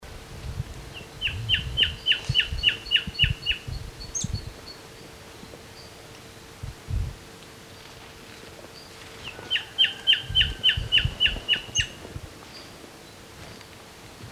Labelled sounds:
Rufous-breasted Antpitta (Grallaricula leymebambae)
- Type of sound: song
- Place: Loja: Bosque de Hanne, 2 km WSW Utuana, Ecuador
- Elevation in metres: 2500
- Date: 2003-01-08 16:00